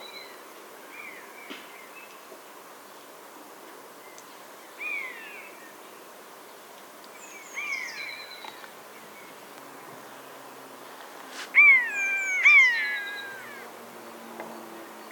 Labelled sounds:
Common Buzzard (Buteo buteo)
- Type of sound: flight call